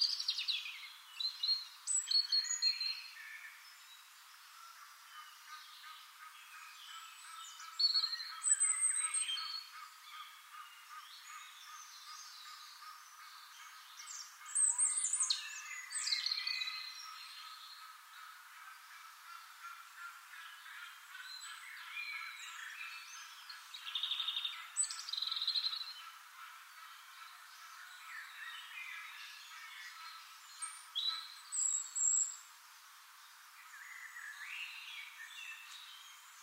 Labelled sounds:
European Robin (Erithacus rubecula)
- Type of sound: song